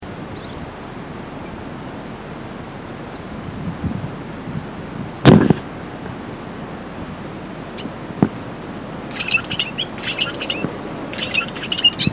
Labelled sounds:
Gurney's Sugarbird (Promerops gurneyi)
- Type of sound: call, song
- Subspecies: gurneyi
- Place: Paardeplaats, Lydenburg, Mpumalanga, South Africa
- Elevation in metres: 1900
- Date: 1991-10-04 09:00
- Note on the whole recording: Males singing from top of Protea roupelliae